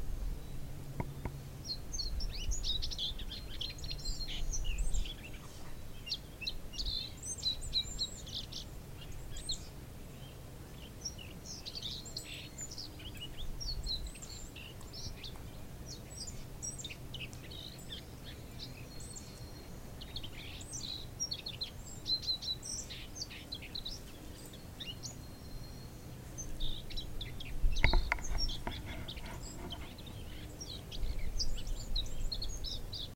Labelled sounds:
Song Sparrow (Melospiza melodia)
- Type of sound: song